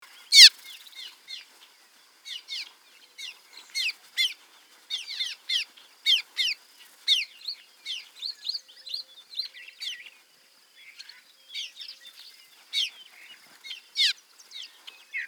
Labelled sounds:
American Cliff Swallow (Petrochelidon pyrrhonota)
- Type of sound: call
- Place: Wildlife Loop Rd, Custer State Park, South Dakota, United States
- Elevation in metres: 1200
- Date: 2015-06-24 06:30
- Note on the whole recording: Recorded while standing on the lawn around the wildlife visitor center, whose eaves host quite a few nests of both barn and cliff swallows. Many swallows were circling me and calling in an agitated manner, some dive-bombing me until they became accustomed to my presence. Filtered lightly below 1kHz